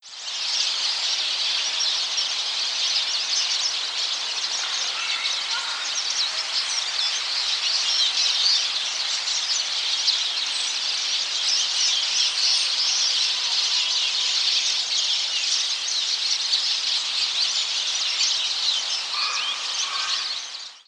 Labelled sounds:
Tibetan Serin (Spinus thibetanus)
- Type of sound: call
- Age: adult
- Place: Laifengshan National Forest Park, China
- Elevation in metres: 1800
- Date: 2020-01-01 09:00
- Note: Flock up on pines